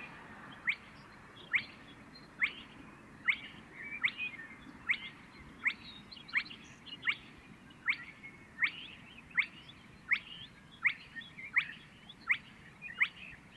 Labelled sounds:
Spotted Crake (Porzana porzana)
- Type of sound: song